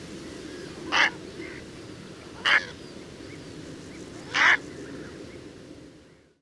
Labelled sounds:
Little Egret (Egretta garzetta)
- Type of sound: call
- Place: St. Mary´s Hoo, Gravesend E. London, United Kingdom
- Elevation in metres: 0
- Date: 2013-07-12 12:32
- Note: Call from bird attakd by Pied Avocet. Same as XC145648